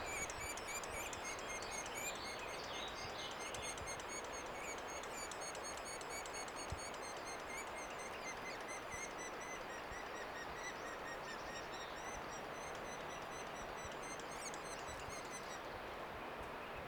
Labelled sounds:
Red-naped Sapsucker (Sphyrapicus nuchalis)
- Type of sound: begging call
- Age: juvenile
- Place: Deschutes National Forest (near Bend), Deschutes County, Oregon, United States
- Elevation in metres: 1100
- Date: 2014-07-14 08:45
- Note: No modifications made to the recording. This young, recently fledged bird, was begging for food from an adult male by sap wells, which the adult was encouraging it, and another fledgling, to visit